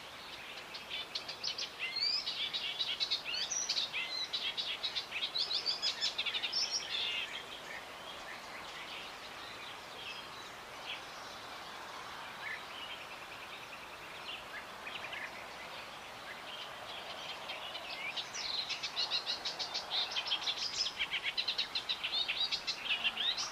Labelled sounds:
Western Olivaceous Warbler (Iduna opaca)
- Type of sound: song